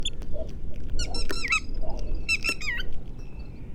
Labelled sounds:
Red-wattled Lapwing (Vanellus indicus)
- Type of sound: alarm call, flight call
- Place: Quriyat, Muscat Governorate, Oman
- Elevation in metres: 10
- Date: 2018-11-10 09:30